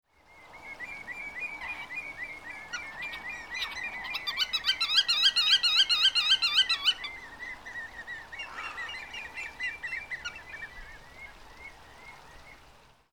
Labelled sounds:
Black-tailed Godwit (Limosa limosa)
- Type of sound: song or display call
- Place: Pensthorpe, Norfolk, United Kingdom
- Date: 2001-05-02
- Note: Captive bird